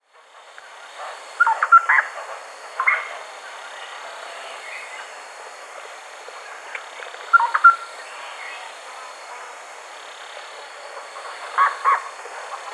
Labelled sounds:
Grey Treepie (Dendrocitta formosae)
- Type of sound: call
- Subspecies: himalayana
- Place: Kaski (near Sarangkot), Gandaki, Western Region, Nepal
- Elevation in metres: 1600
- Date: 2023-10-31 08:22